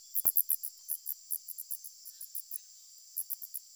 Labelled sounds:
Pallas's Long-tongued Bat (Glossophaga soricina)
- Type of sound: social call
- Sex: male
- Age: juvenile
- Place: La Virgen, Sarapiqui, Heredia Province, Costa Rica
- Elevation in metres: 60
- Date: 2014-01-08 22:30
- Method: in the hand
- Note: Sound recorded is a distress call